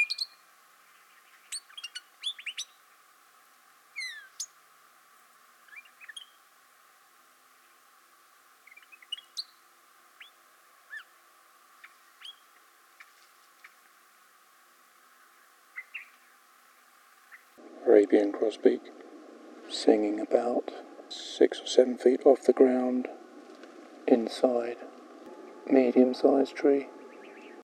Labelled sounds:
Arabian Golden-winged Grosbeak (Rhynchostruthus percivali)
- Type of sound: song